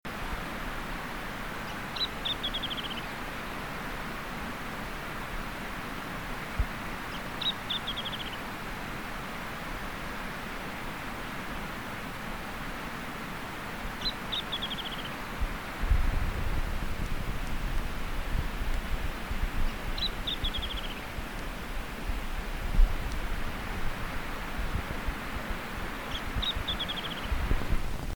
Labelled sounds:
Creamy-crested Spinetail (Cranioleuca albicapilla)
- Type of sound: song
- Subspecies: albicapilla
- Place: Peru Punto, Huancayo, Junín, Peru
- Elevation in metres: 3700
- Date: 2003-06-19 7:00